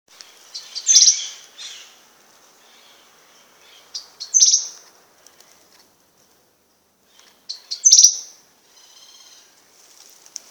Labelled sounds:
Cabanis's Wren (Cantorchilus modestus)
- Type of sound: call
- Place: Parque Arqueológico Ruinas de Copán, Copán Ruinas, Copán, Honduras
- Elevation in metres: 600
- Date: 2014-12-26 13:00